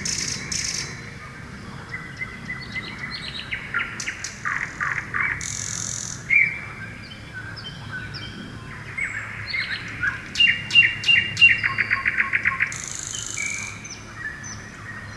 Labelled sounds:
Thrush Nightingale (Luscinia luscinia)
- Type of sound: song